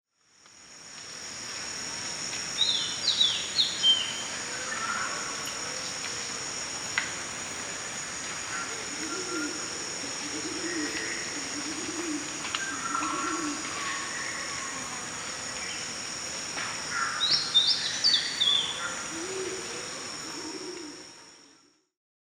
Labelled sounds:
Yellow-bellied Longbill (Toxorhamphus novaeguineae)
- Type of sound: song
- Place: near Malagufuk, Klasow Valley, Sorong, Papua Barat, Indonesia
- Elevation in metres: 100
- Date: 2019-08-20 08:00